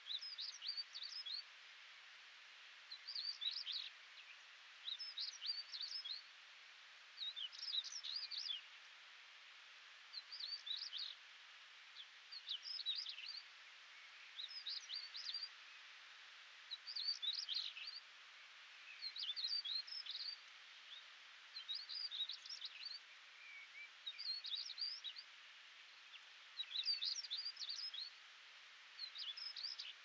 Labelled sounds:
European Stonechat (Saxicola rubicola)
- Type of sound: song